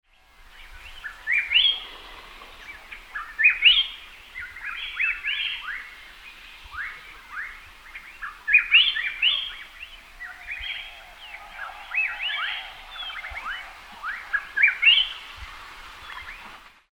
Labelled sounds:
Yellow-throated Greenbul (Arizelocichla chlorigula)
- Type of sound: song
- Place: Ndundulu, Udzungwa Mts, Iringa Region, Tanzania
- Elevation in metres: 1800
- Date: 2011-10-29 07:08
- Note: Habitat: primary highland forest